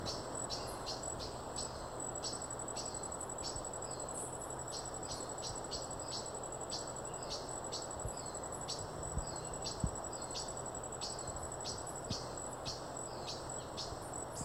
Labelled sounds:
Tawny-crested Tanager (Tachyphonus delatrii)
- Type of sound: call, song
- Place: Rio Palenque, Patricia Pilar, Pichincha, Ecuador
- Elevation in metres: 180
- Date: 2001-05-05 11:30